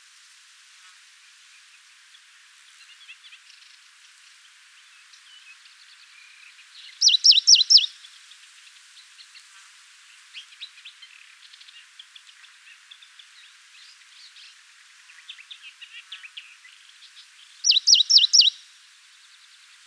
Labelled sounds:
Dusky Warbler (Phylloscopus fuscatus)
- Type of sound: song